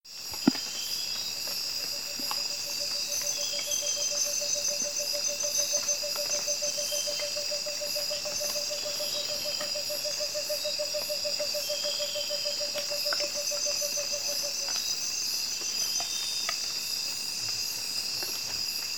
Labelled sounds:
Tawny-bellied Screech Owl (Megascops watsonii)
- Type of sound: song
- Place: San Martín de Amacayacu, Colombia
- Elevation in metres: 80
- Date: 2021-07-08 21:30